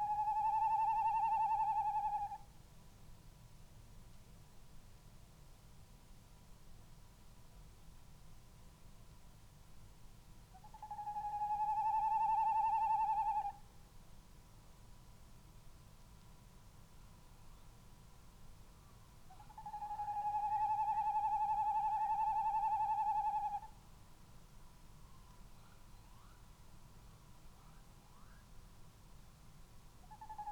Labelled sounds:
Tawny Owl (Strix aluco)